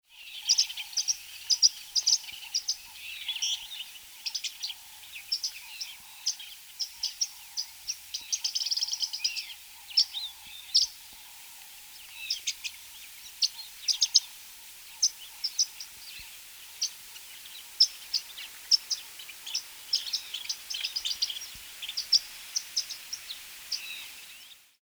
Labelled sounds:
Black-cheeked Lovebird (Agapornis nigrigenis)
- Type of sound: call
- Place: Nanzhila plains, Kafue National Park, Southern Province, Zambia
- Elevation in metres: 1000
- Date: 2020-07-10
- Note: group perched in tree